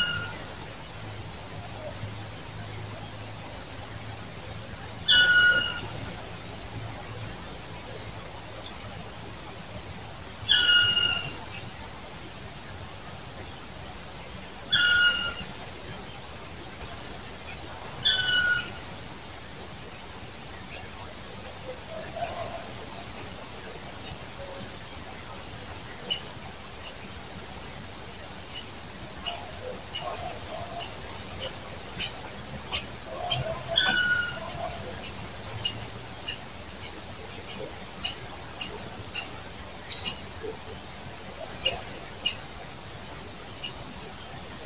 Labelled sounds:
Black Woodpecker (Dryocopus martius)